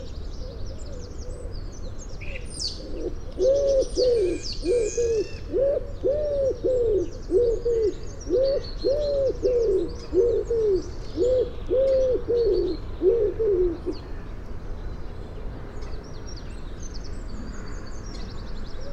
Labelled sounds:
Common Wood Pigeon (Columba palumbus)
- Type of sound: song
- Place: Ireland (near Cobh), Cork, County Cork, Ireland
- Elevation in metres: 30
- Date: 2021-02-21 9:00
- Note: Passively-recorded in a private garden